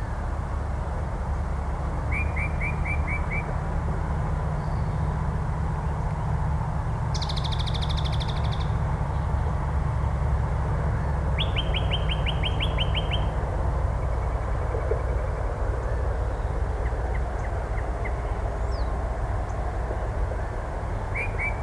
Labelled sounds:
Yellow-breasted Chat (Icteria virens)